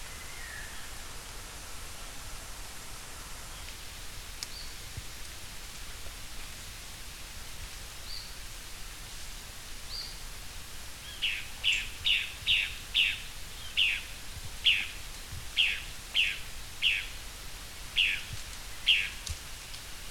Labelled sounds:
Three-striped Flycatcher (Conopias trivirgatus)